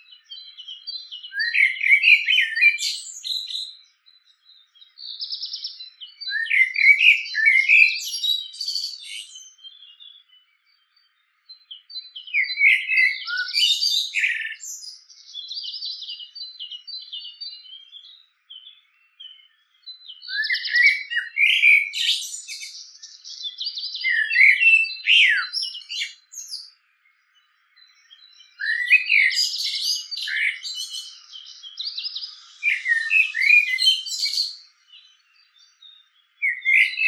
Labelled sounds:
Common Blackbird (Turdus merula)
- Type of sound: song